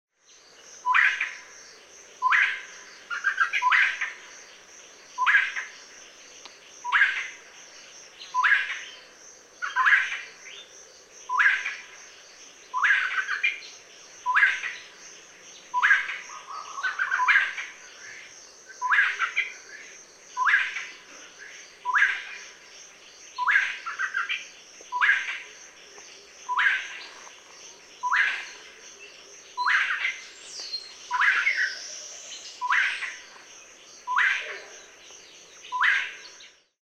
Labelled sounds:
Yellow-crowned Gonolek (Laniarius barbarus)
- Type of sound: song
- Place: Farasutu Forest, Gambia
- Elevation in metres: 10
- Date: 2018-06-20 08:30